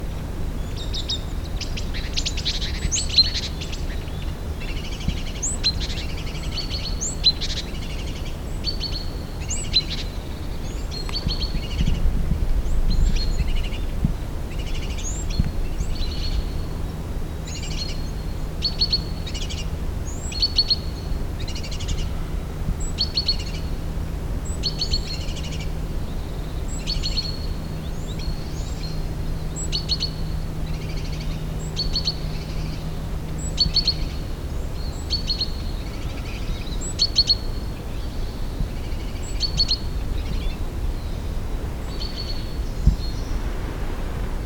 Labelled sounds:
Great Tit (Parus major)
- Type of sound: call
- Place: Poriküla, Elva Parish, Tartu maakond, Estonia
- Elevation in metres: 40
- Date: 2020-03-07 08:30
- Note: Several birds interacting which could be either territory dispute or courting. One of the birds was singing shortly thereafter. I could not see them well enough to determine sex of other (nonsinging) bird